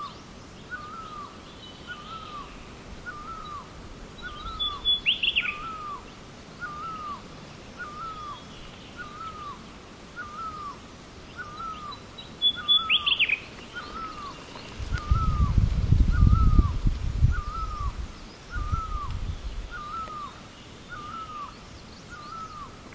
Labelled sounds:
Grey-bellied Tesia (Tesia cyaniventer)
- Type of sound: song